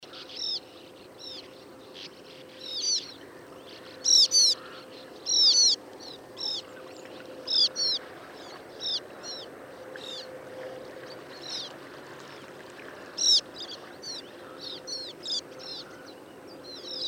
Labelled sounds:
Sand Martin (Riparia riparia)
- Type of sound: flight call
- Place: Fretterans, Saône-et-Loire, Bourgogne, France
- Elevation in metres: 180
- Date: 2009-08-13 08:30